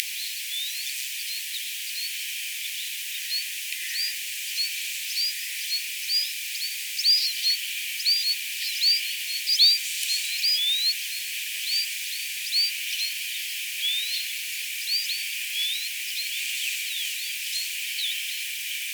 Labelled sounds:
Eurasian Siskin (Spinus spinus)
- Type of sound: call
- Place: Baikal Ringing Station, Tankhoy, Irkutsk, Russian Federation
- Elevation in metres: 440
- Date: 2018-06-09 07:21